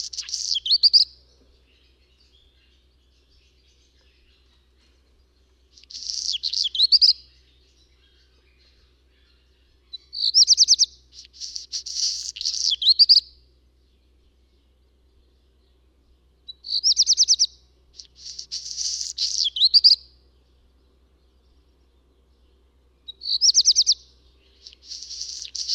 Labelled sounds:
Black Redstart (Phoenicurus ochruros)
- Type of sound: song